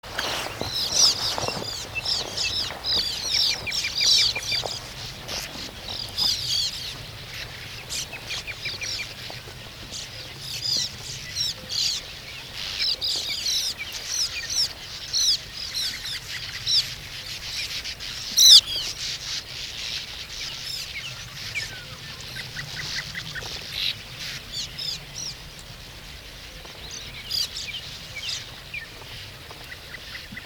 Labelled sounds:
Sand Martin (Riparia riparia)
- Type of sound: alarm call, call, flight call, song
- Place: Khvadukasy, Krasnochetayskiy rayon, Chuvashia, Russian Federation
- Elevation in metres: 60
- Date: 2017-05-27 04:00